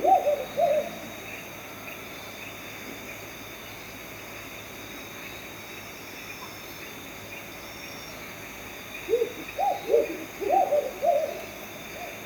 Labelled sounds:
African Wood Owl (Strix woodfordii)